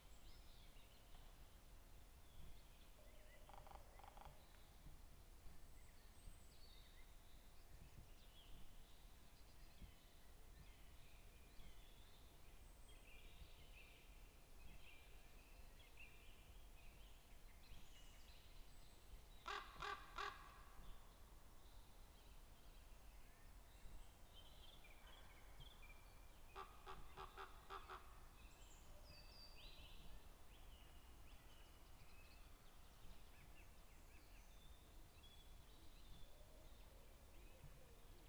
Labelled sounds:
Northern Raven (Corvus corax)